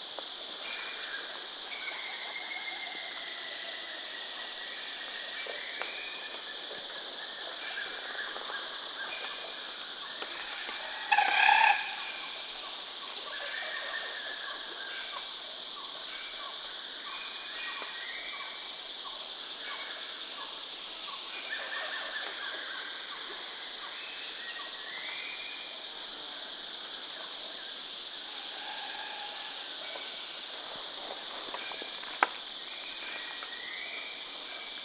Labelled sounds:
African Broadbill (Smithornis capensis)
- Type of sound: display